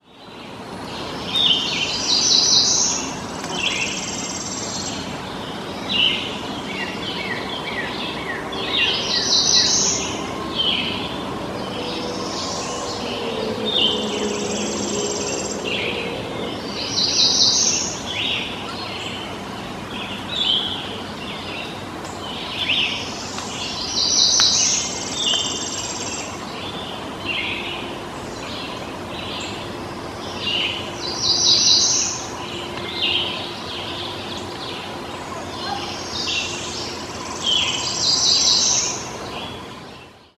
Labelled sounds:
Cerulean Warbler (Setophaga cerulea)
- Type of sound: song
- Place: Susquehanna State Park, Harford County, Maryland, United States
- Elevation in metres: 70
- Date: 2016-06-19 10:30